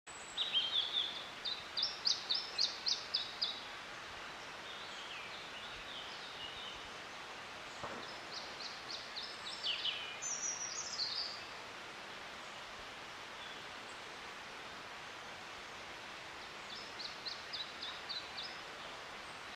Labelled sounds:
Iberian Chiffchaff (Phylloscopus ibericus)
- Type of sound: song
- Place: ruta galaroza-castaños del robledo, huelva, andalucía, Spain
- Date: 2015-06-01